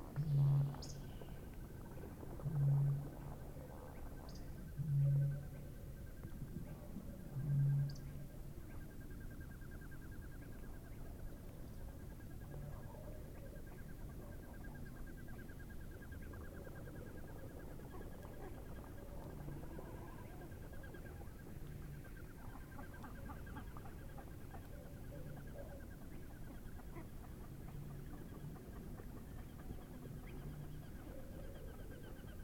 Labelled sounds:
Eurasian Bittern (Botaurus stellaris)
- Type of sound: song